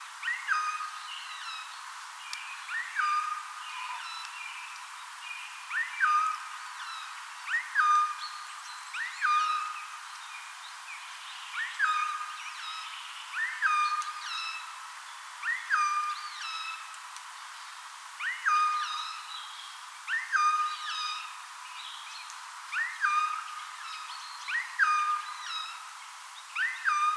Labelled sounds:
Eurasian Jay (Garrulus glandarius)
- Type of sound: song
- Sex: male
- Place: Erp - Goorsche bossen, Netherlands
- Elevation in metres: 20
- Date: 2014-04-03 17:04